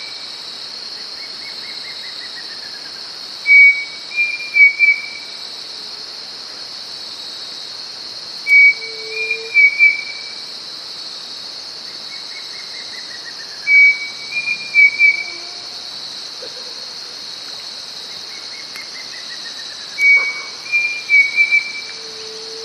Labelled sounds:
Pavonine Cuckoo (Dromococcyx pavoninus)
- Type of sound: song